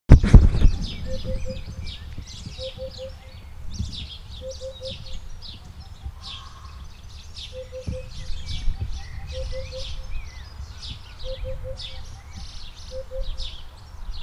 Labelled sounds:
Eurasian Hoopoe (Upupa epops)
- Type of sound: song
- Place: río parroso, cantillana, sevilla, andalucía, Spain
- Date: 2014-05-24